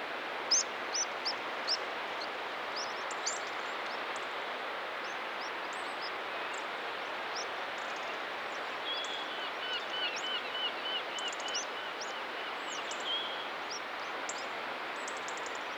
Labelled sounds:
European Rock Pipit (Anthus petrosus)
- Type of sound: flight call